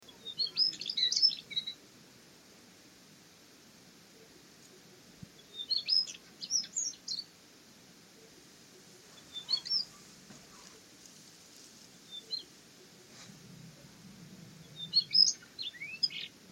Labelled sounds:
Daurian Redstart (Phoenicurus auroreus)
- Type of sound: song
- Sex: male
- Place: Baiwangshan, Haidian, Beijing, China
- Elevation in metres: 150
- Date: 2022-04-02 14:30